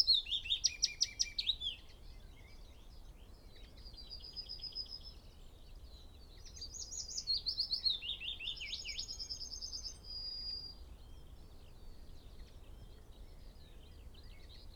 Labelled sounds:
Willow Warbler (Phylloscopus trochilus)
- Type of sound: song